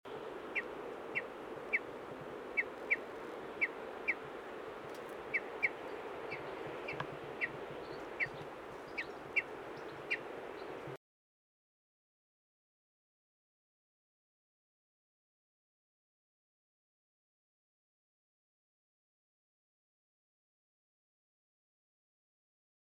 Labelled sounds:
Scottish Crossbill (Loxia scotica)
- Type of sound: alarm call
- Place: Eurabol, Cataibh, Na Gàidhealtachd, Scotland, United Kingdom
- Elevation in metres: 10
- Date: 2020-12-01 13:29